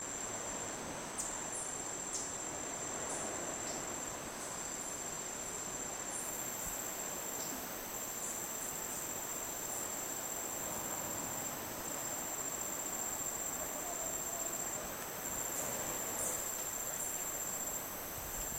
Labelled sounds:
Blue-whiskered Tanager (Tangara johannae)
- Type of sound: call
- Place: La Chocoana, Guachalito, Nuquí, Chocó, Colombia
- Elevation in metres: 30